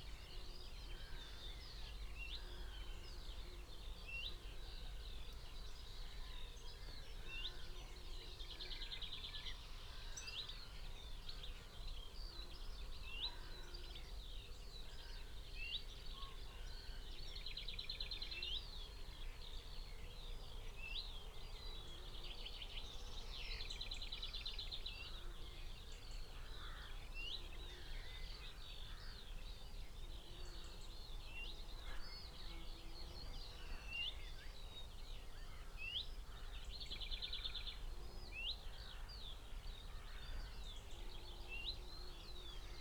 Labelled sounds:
Willow Warbler (Phylloscopus trochilus)